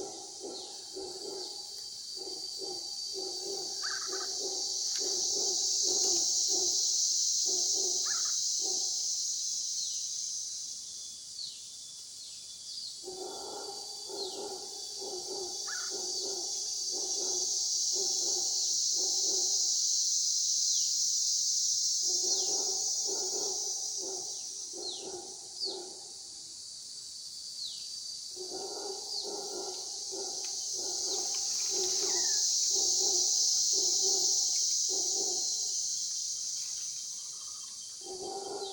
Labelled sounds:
Black-crowned Antshrike (Thamnophilus atrinucha)
- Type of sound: call